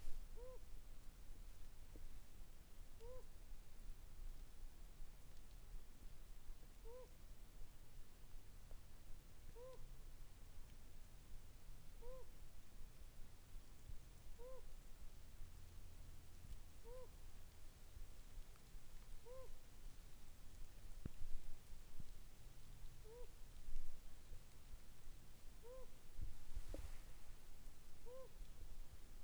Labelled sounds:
Flammulated Owl (Psiloscops flammeolus)
- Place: Midway, Wasatch County, Utah, United States
- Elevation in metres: 2600
- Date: 2021-07-19 21:30